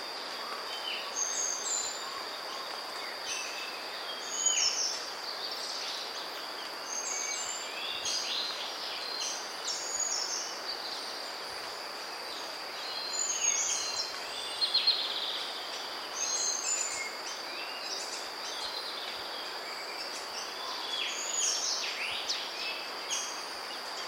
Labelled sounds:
Blue-cheeked Flowerpecker (Dicaeum maugei)
- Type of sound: song
- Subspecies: salvadorii
- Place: Mt Waiwuli near Letwurung, East Babar, Maluku Barat Daya, Maluku, Indonesia
- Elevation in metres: 240
- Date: 2011-08-11 13:00
- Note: Familiar high pitched notes, perhaps more complicated than Timor and elsewhere